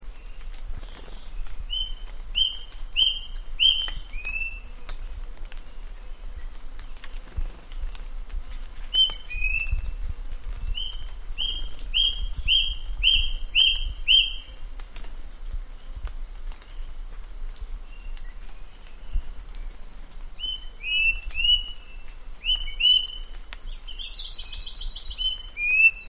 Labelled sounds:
Rusty-breasted Cuckoo (Cacomantis sepulcralis)
- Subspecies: virescens
- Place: Mount Lompobattang, Sulawesi, Indonesia
- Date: 2009-06-18